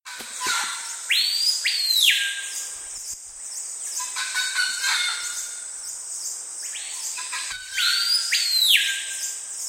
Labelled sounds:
Red-throated Caracara (Ibycter americanus)
- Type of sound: alarm call, call
- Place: Roura, sentier du Molokoï, French Guiana
- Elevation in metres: 110
- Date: 2017-07-27 16:00